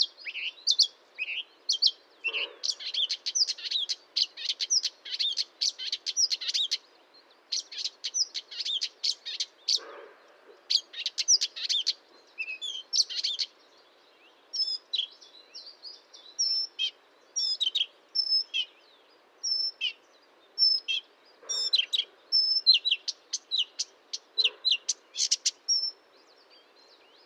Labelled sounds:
Blyth's Reed Warbler (Acrocephalus dumetorum)
- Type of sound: song